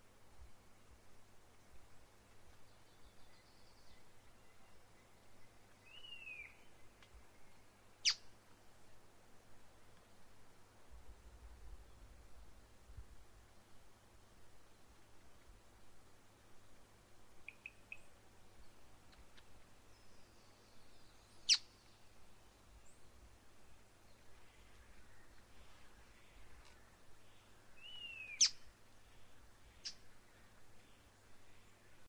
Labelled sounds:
Ash-colored Tapaculo (Myornis senilis)